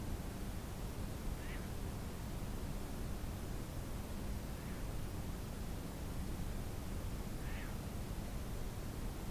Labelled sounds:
Caspian Tern (Hydroprogne caspia)
- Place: Lübben, Kreis LDS, Germany
- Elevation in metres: 50
- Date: 2022-09-13 03:40